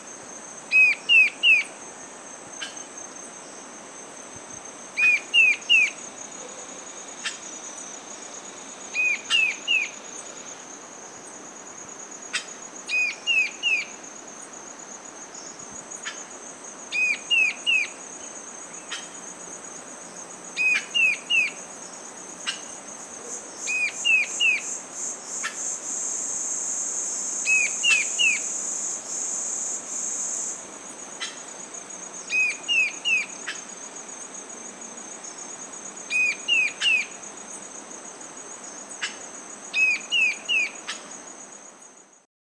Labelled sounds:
Peruvian Warbling Antbird (Hypocnemis peruviana)
- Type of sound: call